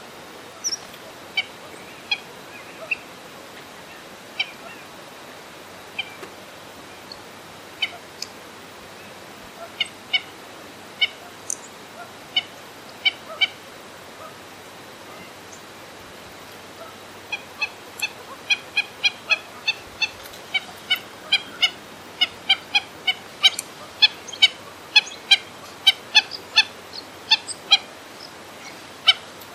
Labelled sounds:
White-backed Stilt (Himantopus melanurus)
- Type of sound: song
- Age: adult
- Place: Santa Rita do Novo Destino, Goiás, Chácara Jayrson, Brazil
- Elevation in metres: 500
- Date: 2021-09-08 8:25